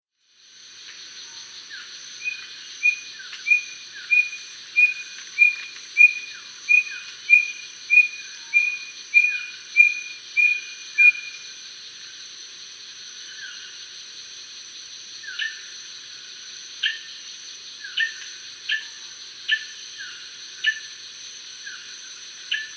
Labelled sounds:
Stripe-breasted Wren (Cantorchilus thoracicus)
- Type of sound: call
- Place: La Selva biological station, Heredia, Costa Rica
- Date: 2010-03-13 11:00
- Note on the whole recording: (Background: Chestnut-mandibled Toucan, Purple-throated Fruitcrow)